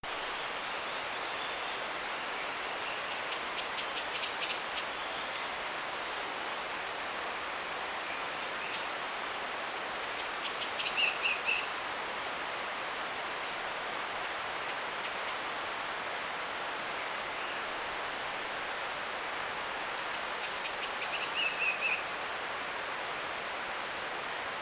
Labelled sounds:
Red-crowned Ant Tanager (Habia rubica)
- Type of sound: call
- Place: Ilhabela, São Paulo, Brazil
- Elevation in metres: 190
- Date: 2013-12-16 06:30